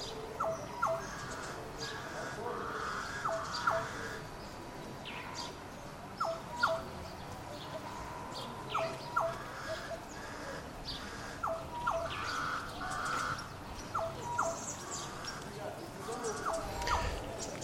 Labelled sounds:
Tropical Boubou (Laniarius major)
- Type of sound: call